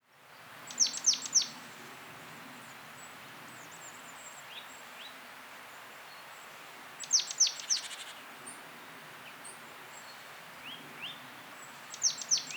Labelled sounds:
Great Tit (Parus major)
- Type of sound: alarm call
- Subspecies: major
- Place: Montirat, Tarn, Occitanie, France
- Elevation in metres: 300
- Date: 2017-02-25 16:20